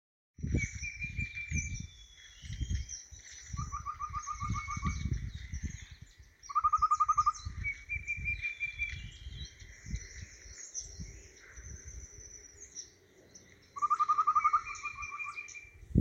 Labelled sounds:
Slender-billed Scimitar Babbler (Pomatorhinus superciliaris)
- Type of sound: call, nocturnal flight call
- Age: adult
- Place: Dochula Pass, Bhutan
- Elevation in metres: 3150
- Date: 2020-04-23 02:00